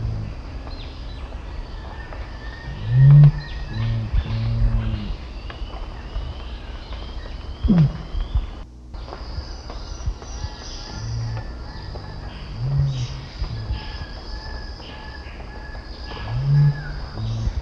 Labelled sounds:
Razor-billed Curassow (Mitu tuberosum)
- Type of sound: song